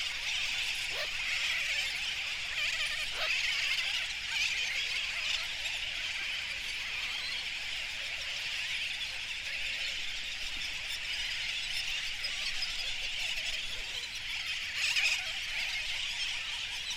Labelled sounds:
Sooty Tern (Onychoprion fuscatus)
- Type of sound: call